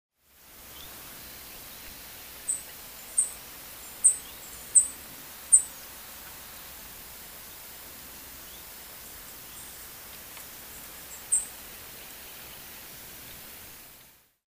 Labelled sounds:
Cape May Warbler (Setophaga tigrina)
- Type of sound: call
- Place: Lori Wilson Park, Cocoa Beach, Brevard County, Florida, United States
- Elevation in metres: 0
- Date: 2018-04-16 07:00